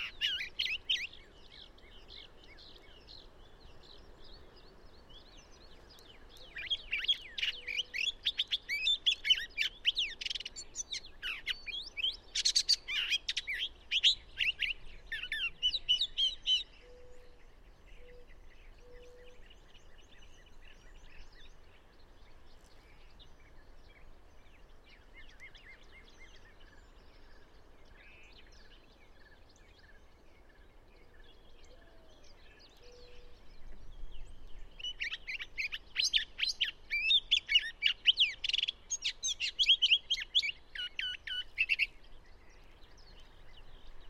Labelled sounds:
Curve-billed Thrasher (Toxostoma curvirostre)
- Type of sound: song